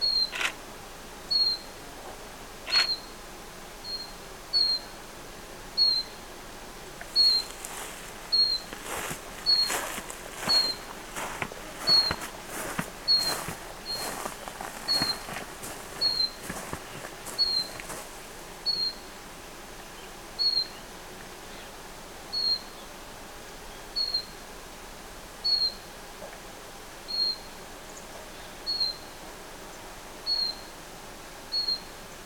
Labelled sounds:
Common Chiffchaff (Phylloscopus collybita)
- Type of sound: alarm call